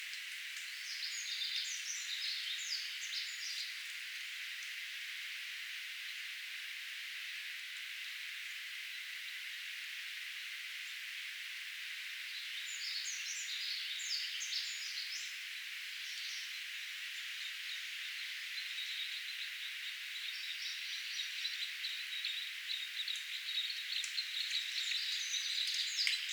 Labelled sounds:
Olive-backed Pipit (Anthus hodgsoni)
- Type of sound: song
- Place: Baikal Ringing Station, Tankhoy, Irkutsk, Russian Federation
- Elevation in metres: 440
- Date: 2018-06-07 05:53